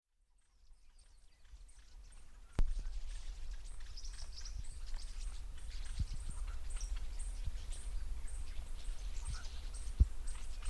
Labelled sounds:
Sulphur-throated Finch (Sicalis taczanowskii)
- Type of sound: call
- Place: Chaparri Lodge, Lambayeque, Peru
- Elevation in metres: 450
- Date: 2008-10-12 08:00
- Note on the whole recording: calls from perched flocks - up to 250 birds